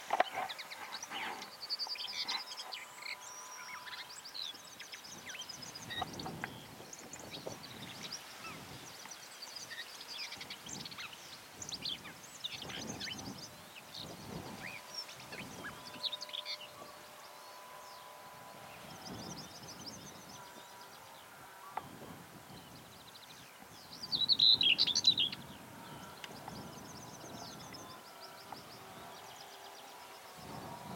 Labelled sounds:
Common Whitethroat (Curruca communis)
- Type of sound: song
- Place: Cork, County Cork, Ireland
- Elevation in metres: 50
- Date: 2018-05-31 14:12
- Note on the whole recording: A reasonably quiet continuous warbling song with some of the characteristics of either subsong or plastic song, incorporating extensive mimicry of, for example, Common Linnet, House Martin, Red-billed Chough, Common Ringed Plover and so on, with a few strophes of crystallised song also, especially later in the recording. High pass filter applied below 1kHz due to wind noise and a distant harvester cutting grass for silage